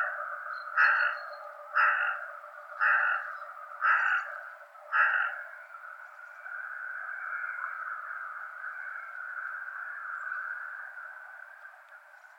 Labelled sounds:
Carrion Crow (Corvus corone)
- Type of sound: call